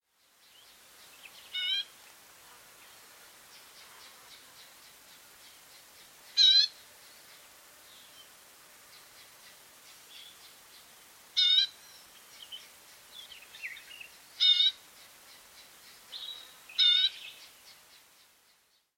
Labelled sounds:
Green-backed Camaroptera (Camaroptera brachyura)
- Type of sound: call
- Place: Ndlambe Local Municipality (near Emabaleni), Western District, Eastern Cape, South Africa
- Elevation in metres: 170
- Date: 2022-05-02 09:50
- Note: Calling from dense undergrowth in riverine bush